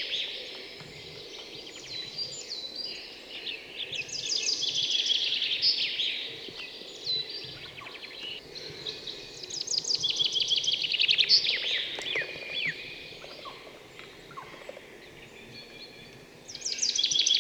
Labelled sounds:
Eurasian Three-toed Woodpecker (Picoides tridactylus)
- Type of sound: drumming